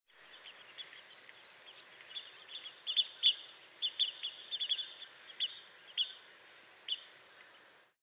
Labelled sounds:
Parrot Crossbill (Loxia pytyopsittacus)
- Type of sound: call
- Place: Kalmthout, Antwerpen, Vlaanderen, Belgium
- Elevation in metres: 20
- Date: 2018-01-30 10:00
- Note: Small group of about 12 birds in flight